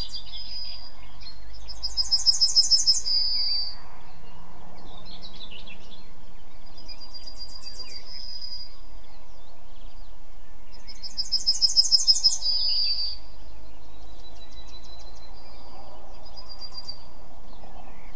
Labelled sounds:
Yellowhammer (Emberiza citrinella)
- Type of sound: song